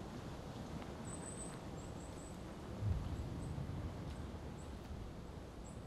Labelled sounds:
Goldcrest (Regulus regulus)
- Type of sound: call
- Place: Veselyanka, Zaporiz'kyi district, Zaporizhia Oblast, Ukraine
- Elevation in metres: 40
- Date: 2023-10-22 11:00